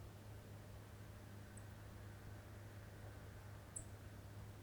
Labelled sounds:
Song Thrush (Turdus philomelos)
- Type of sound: flight call
- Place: Gmina Białośliwie (near Dębówko Nowe), Powiat pilski, wielkopolskie, Poland
- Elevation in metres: 90
- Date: 2019-08-20 19:45